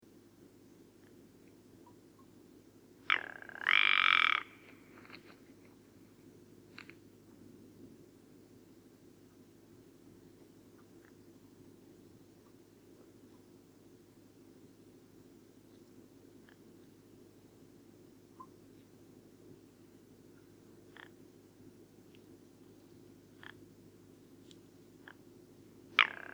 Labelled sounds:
Rock Ptarmigan (Lagopus muta)
- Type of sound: call, song
- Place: Karwendelspitze, Mittenwald, Upper Bavaria, Bavaria, Germany
- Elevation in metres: 2300
- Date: 2014-07-06 04:30
- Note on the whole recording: song & calls from two ind